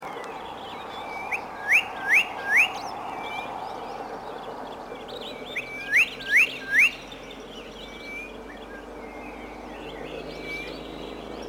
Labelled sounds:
Olive Bushshrike (Chlorophoneus olivaceus)
- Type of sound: song
- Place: Magoebaskloof, South Africa
- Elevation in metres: 1600
- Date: 2017-12-03 06:00
- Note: A bird singing from forest edge - the series of four ringing notes is repeated twice